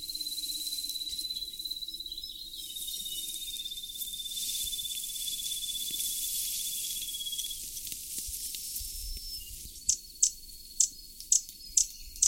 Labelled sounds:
Yellow-bellied Bush Warbler (Horornis acanthizoides)
- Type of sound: song